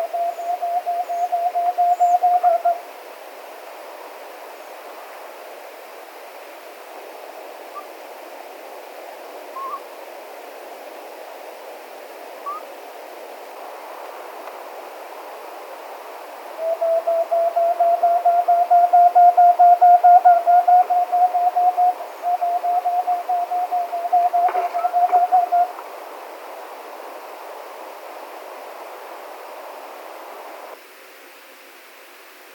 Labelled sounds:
Boreal Owl (Aegolius funereus)